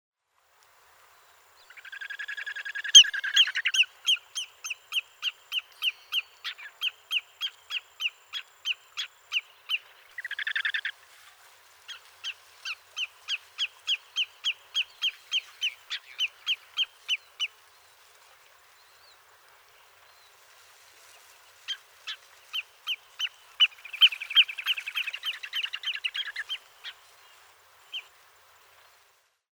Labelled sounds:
Lesser Yellowlegs (Tringa flavipes)
- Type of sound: call
- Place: Biolab Road, Canaveral National Seashore, Brevard County, Florida, United States
- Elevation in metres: 0
- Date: 2013-11-01 11:06